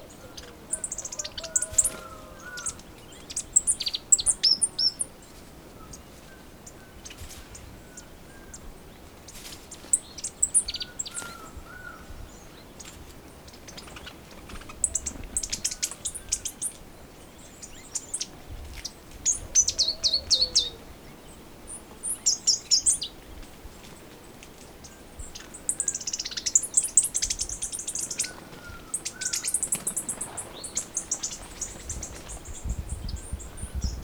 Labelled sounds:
Black-capped Hemispingus (Kleinothraupis atropileus)